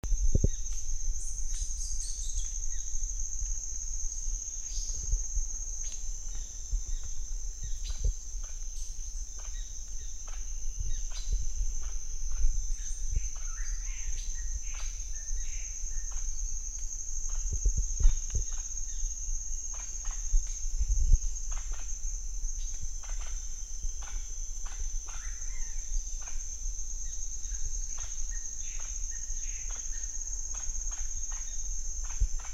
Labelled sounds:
Green Aracari (Pteroglossus viridis)
- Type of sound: call, song
- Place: Brazil Presidente Figueiredo, Amazonas, Brazil
- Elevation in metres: 40
- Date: 2011-12-13 08:30